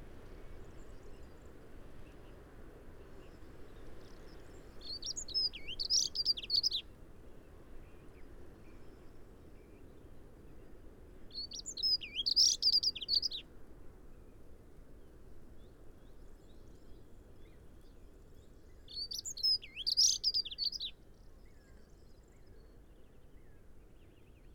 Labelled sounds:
Dunnock (Prunella modularis)
- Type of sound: song